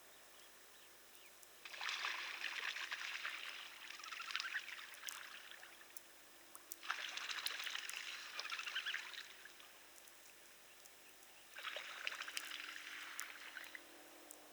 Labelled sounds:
Little Grebe (Tachybaptus ruficollis)
- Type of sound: display
- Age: adult
- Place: Nyköping Municipality, Södermanlands län, Sweden
- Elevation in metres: 30
- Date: 2020-07-13 01:35
- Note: Wing beats on water